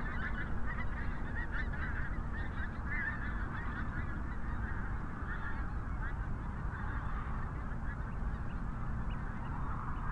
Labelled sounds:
Pink-footed Goose (Anser brachyrhynchus)